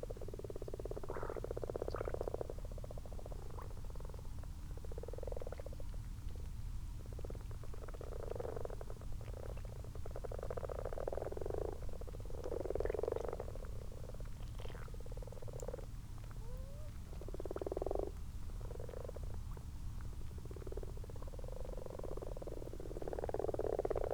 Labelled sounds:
Common Frog (Rana temporaria)
- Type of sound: advertisement call